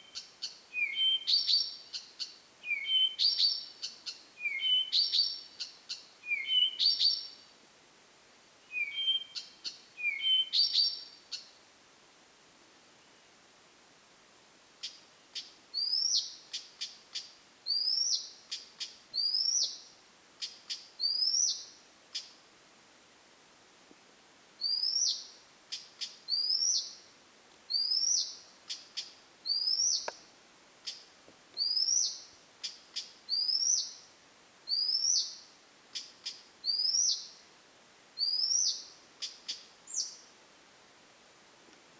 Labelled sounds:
Blyth's Reed Warbler (Acrocephalus dumetorum)
- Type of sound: song